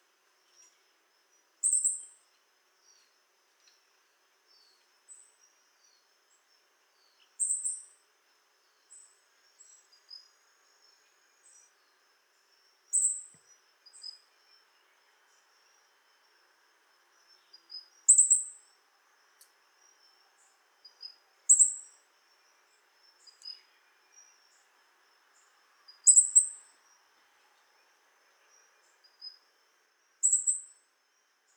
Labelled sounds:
Asian Stubtail (Urosphena squameiceps)
- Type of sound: alarm call
- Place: Pak Sha O, Sai Kung District, New Territories, Hong Kong, China
- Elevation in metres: 70
- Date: 2021-11-29 16:30